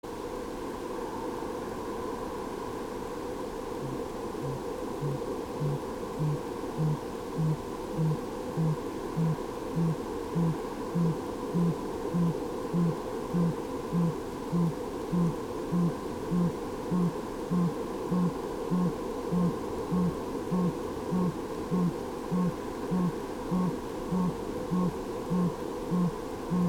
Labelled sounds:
Japanese Scops Owl (Otus semitorques)
- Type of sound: song
- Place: Khasansky District, Primorsky Krai, Russian Federation
- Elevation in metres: 60
- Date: 2016-04-14 01:00
- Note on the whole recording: That's a lot of species (but without the participation of coniferous) forest on the protected island about 300 meters from the beach at not far from a small gully. There are no swamps there is no proximity. That is a good place for owls, for Japanese Heron perfect for the top and the bittern absolutely no good